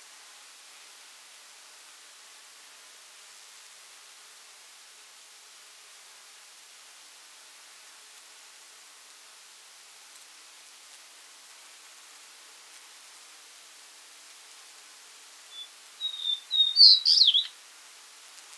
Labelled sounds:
White-bellied Redstart (Luscinia phaenicuroides)
- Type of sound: song